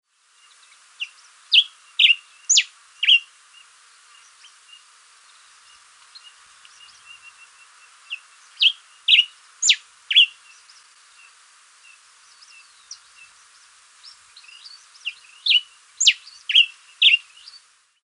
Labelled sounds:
Diuca Finch (Diuca diuca)
- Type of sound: song
- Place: Villa Maria, Cordoba, Argentina
- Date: 1983-11-05